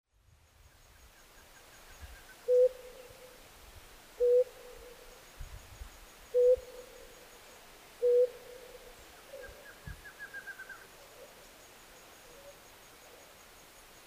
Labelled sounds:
Blue Ground Dove (Claravis pretiosa)
- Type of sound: song
- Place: Caiapônia, Caiapônia, Goiás, Brazil
- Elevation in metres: 650
- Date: 2015-01-28 17:00